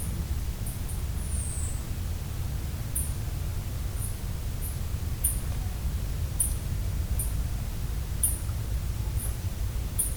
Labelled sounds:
Pectoral Sparrow (Arremon taciturnus)
- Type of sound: call, song
- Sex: male
- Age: adult
- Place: Sede campestre da ADUFG, Hidrolândia, Goiás, Brazil
- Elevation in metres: 750
- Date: 2023-06-24 9:47
- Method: in the hand